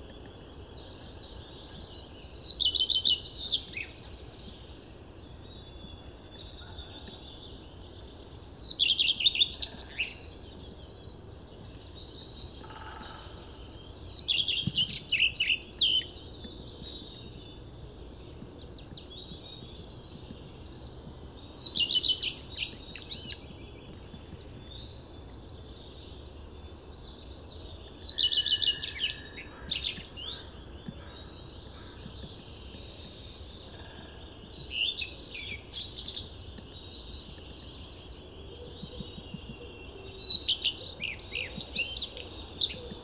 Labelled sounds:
Common Redstart (Phoenicurus phoenicurus)
- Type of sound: song